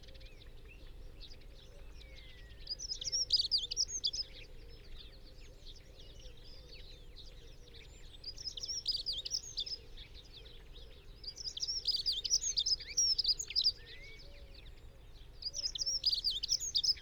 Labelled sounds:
Dunnock (Prunella modularis)
- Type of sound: song
- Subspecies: occidentalis
- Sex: male
- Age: adult
- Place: Ryedale District, (near Helperthorpe), North Yorkshire, England, United Kingdom
- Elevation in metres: 80
- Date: 2021-04-17 07:52
- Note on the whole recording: Dunnock song ... dpa 4060s in parabolic to MixPre3 ... not edited ... background noise ... two cyclists ... and a who's that ..?